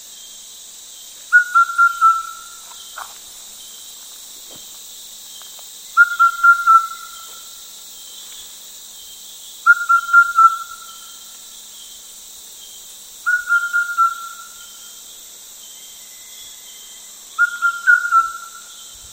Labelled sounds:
Indian Cuckoo (Cuculus micropterus)
- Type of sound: song
- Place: Borneo Rainforest Lodge, Danum Valley, Sabah, Borneo, Malaysia
- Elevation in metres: 170
- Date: 2015-11-09 15:00